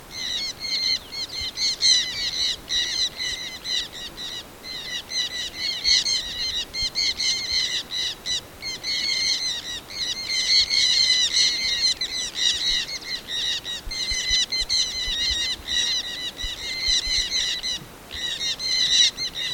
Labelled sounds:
Jandaya Parakeet (Aratinga jandaya)
- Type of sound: flight call
- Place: Canaã dos Carajás, State of Pará, Brazil
- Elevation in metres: 550
- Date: 2022-03-21 09:00